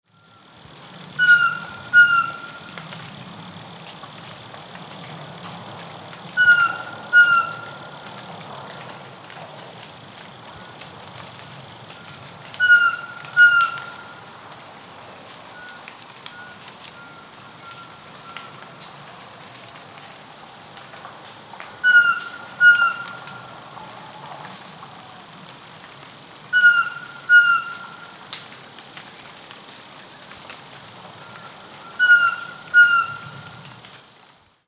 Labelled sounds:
Tamaulipas Pygmy Owl (Glaucidium sanchezi)
- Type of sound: song
- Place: El Naranjo, San Luis Potosí, Mexico
- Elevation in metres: 900
- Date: 2005-12-31 06:50
- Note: 1-2 other individuals can be heard countersinging in the background. Bird was somewhere near top of tall coniferous tree. In the field, I wasn't sure if this was Tamaulipas Pygmy-Owl or Collared Trogon. ID confirmation thanks to Dan Lane in the forum